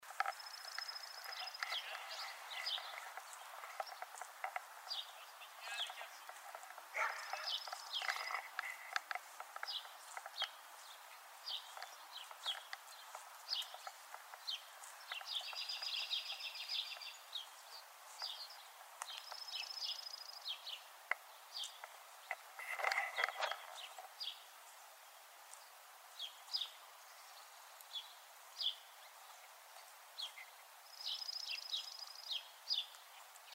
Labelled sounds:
Dark-eyed Junco (Junco hyemalis)
- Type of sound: song
- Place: Silverbrook, Rochester Hills, Oakland County, Michigan, United States
- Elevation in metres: 300
- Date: 2016-03-27 17:30